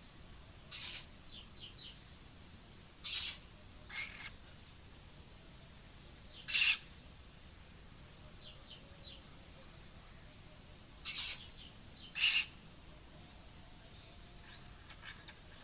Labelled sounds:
Lesser Kestrel (Falco naumanni)